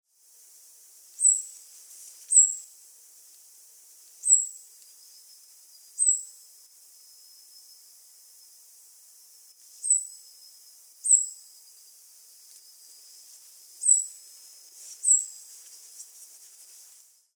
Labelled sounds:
White-throated Daggerbill (Schistes albogularis)
- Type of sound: call
- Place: Reserva Las Tangaras, Mindo, Pichincha, Ecuador
- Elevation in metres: 1400
- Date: 2013-12-11 15:11